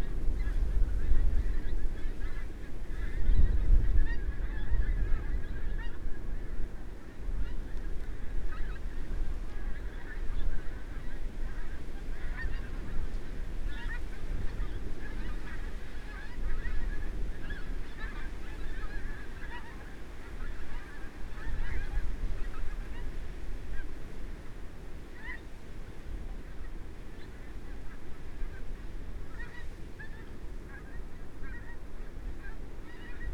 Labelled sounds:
Pink-footed Goose (Anser brachyrhynchus)
- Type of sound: flight call